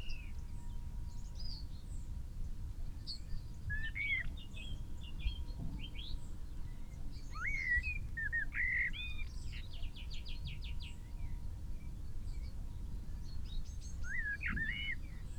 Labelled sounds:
Common Blackbird (Turdus merula)
- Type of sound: song